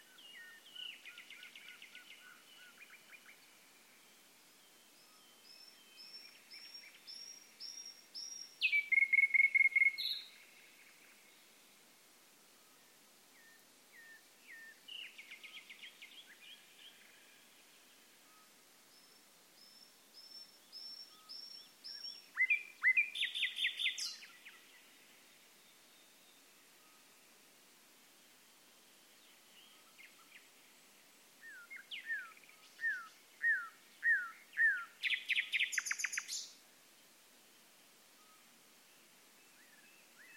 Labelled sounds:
Common Nightingale (Luscinia megarhynchos)
- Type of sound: song